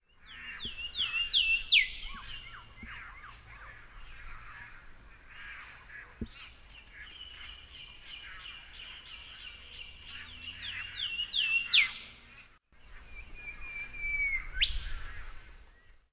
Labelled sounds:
White-bellied Whistler (Pachycephala leucogastra)
- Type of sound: song
- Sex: male
- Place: Central Province, Papua New Guinea
- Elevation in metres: 550
- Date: 2017-07-23 16:30
- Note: Singing from dry gum forest outside park gate. One male perched in and moving through open canopy of low trees